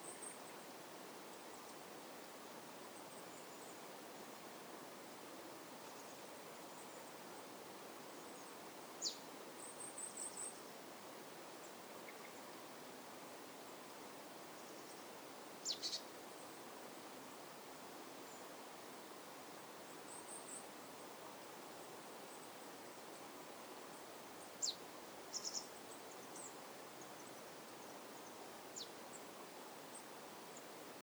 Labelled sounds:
Marsh Tit (Poecile palustris)
- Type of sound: call